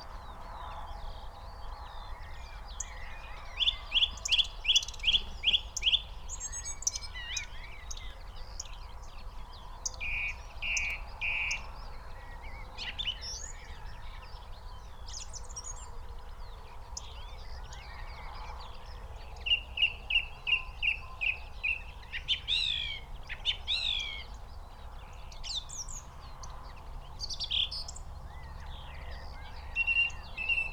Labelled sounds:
Song Thrush (Turdus philomelos)
- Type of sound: song